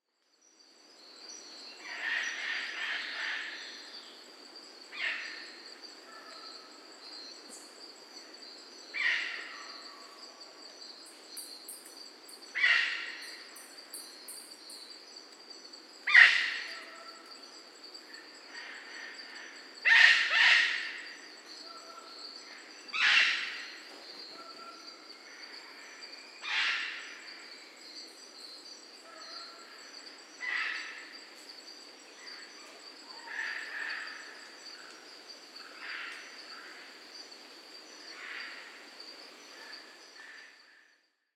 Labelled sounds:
Eclectus Parrot (Eclectus roratus)
- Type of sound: flight call
- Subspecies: macgillivrayi
- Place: Old Coen Track, Iron Range National Park, Queensland, Australia
- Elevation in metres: 40
- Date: 2018-09-28 16:30